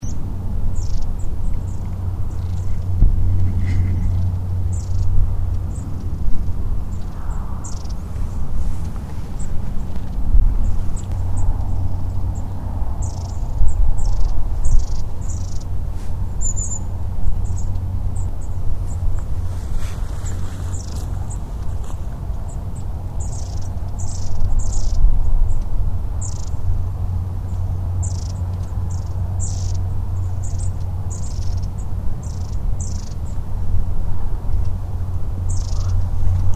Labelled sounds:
Long-tailed Tit (Aegithalos caudatus)
- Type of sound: call
- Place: Edge of Denny Wood, Beaulieu Road area, New Forest, United Kingdom
- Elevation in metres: 85
- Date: 2012-01-28 15:50